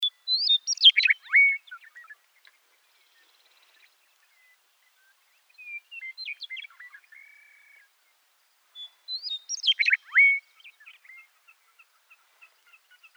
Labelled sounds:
Western Meadowlark (Sturnella neglecta)
- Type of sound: song
- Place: Grasslands National Park of Canada (near Val Marie), Division No. 4, Saskatchewan, Canada
- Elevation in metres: 800
- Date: 2014-06-06 20:14
- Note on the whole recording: several birds recorded, probably overlapping with last recording songs, cherk calls